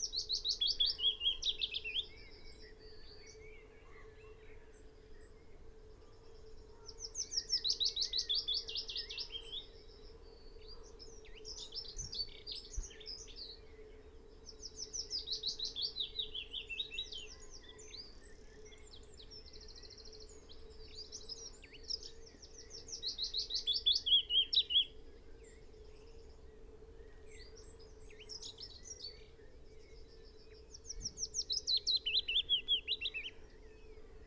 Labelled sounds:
Willow Warbler (Phylloscopus trochilus)
- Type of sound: song